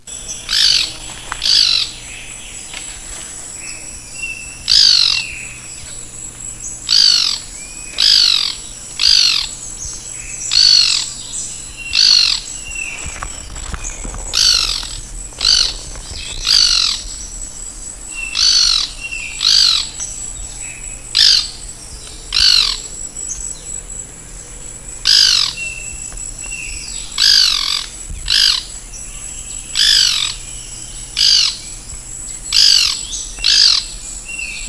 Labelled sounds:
Dusky Antbird (Cercomacroides tyrannina)
- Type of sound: call
- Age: juvenile
- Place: Pipeline Road, Colon, Panama
- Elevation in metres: 100
- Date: 2000-12-24